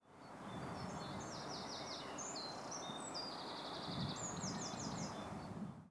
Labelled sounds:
Eurasian Wren (Troglodytes troglodytes)
- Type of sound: song
- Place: Monument A Georges Brugmann (near Jette), Bruxelles, Belgium
- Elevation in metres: 40
- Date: 2020-03-20 05:16